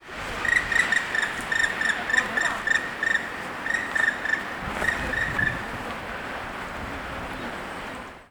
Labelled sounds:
Black Woodpecker (Dryocopus martius)
- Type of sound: call, flight call
- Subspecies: martius
- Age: adult
- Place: Slanec, Košice - okolie, Košický kraj, Slovakia
- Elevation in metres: 380
- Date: 2022-04-16 16:00